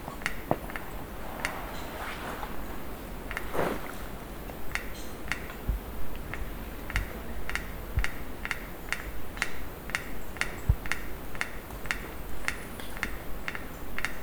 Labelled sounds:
Horned Guan (Oreophasis derbianus)
- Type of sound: alarm call